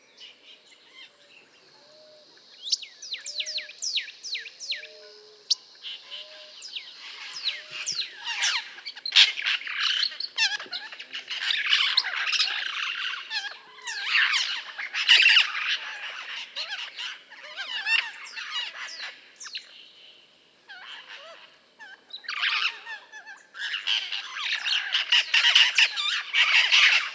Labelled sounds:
White-fronted Amazon (Amazona albifrons)
- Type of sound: call